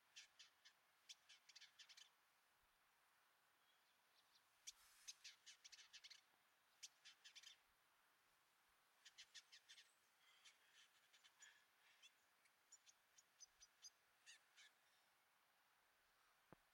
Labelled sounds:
Village Indigobird (Vidua chalybeata)
- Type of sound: song